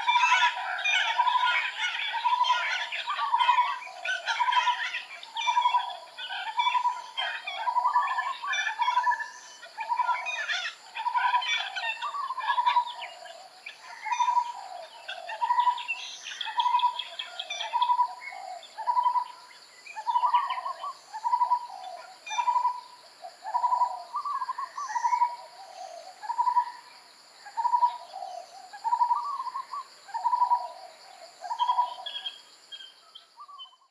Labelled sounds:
Lineated Barbet (Psilopogon lineatus)
- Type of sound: song